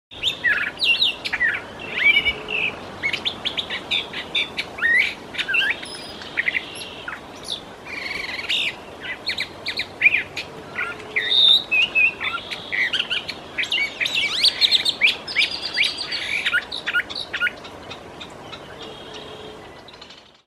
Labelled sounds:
Long-billed Thrasher (Toxostoma longirostre)
- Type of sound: song
- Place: Laguna Atascosa NWR - Kiskadee Trail, Cameron County, Texas, United States
- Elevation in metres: 0
- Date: 2016-04-04 15:15